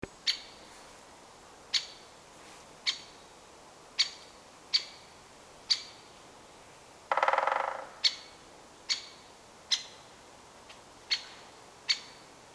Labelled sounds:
Great Spotted Woodpecker (Dendrocopos major)
- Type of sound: call, drumming
- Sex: female, male
- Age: adult
- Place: Lindeborgssjön Karlshamn, Blekinge län, Sweden
- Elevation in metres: 30
- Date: 2024-03-31 09:35